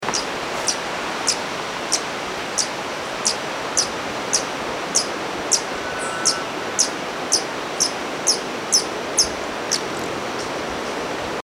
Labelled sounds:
Green-bellied Hummingbird (Saucerottia viridigaster)
- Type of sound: call
- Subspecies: cupreicauda
- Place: Mucajaí, State of Roraima, Brazil
- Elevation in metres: 950
- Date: 2019-02-17 07:30